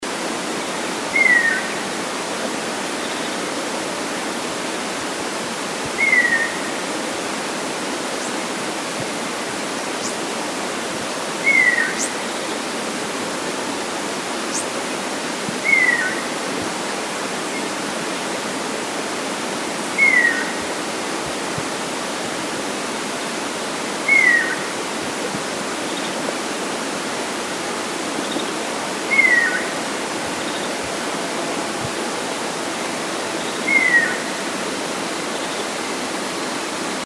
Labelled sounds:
Rufous-faced Antpitta (Grallaria erythrotis)
- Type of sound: call
- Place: Cochabamba: near Mirador de Carahuasi 1, Bolivia
- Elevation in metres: 2930
- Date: 2023-01-26 18:04